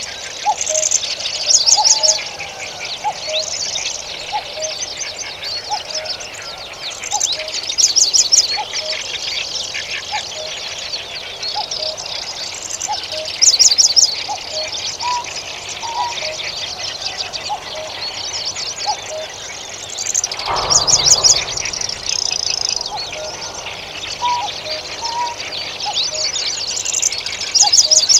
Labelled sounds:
Pallas's Grasshopper Warbler (Helopsaltes certhiola)